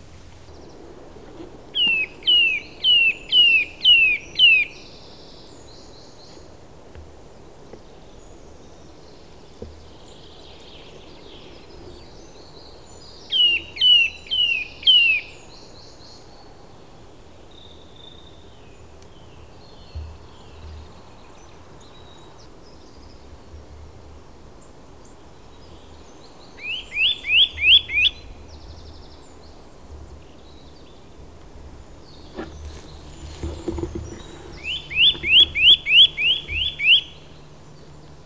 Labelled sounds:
Eurasian Nuthatch (Sitta europaea)
- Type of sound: song